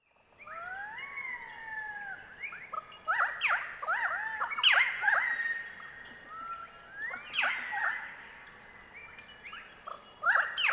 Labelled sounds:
Pied Currawong (Strepera graculina)
- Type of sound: song
- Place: Bellbrook, New South Wales, Australia
- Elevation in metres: 110
- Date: 2013-07-18 17:00
- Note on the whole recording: Winter flock feeding on Lilli Pilli fruit